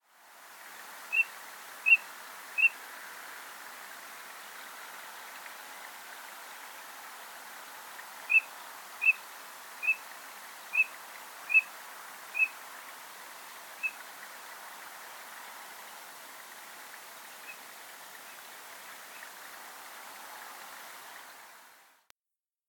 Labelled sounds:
Eurasian Teal (Anas crecca)
- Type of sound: flight call, nocturnal flightcall
- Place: Hägendorf, Olten, Solothurn, Switzerland
- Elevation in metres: 500
- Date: 2017-03-12 04:39